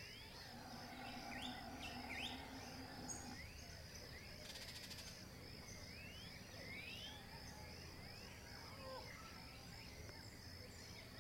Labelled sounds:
Ferruginous Pygmy Owl (Glaucidium brasilianum)
- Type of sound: song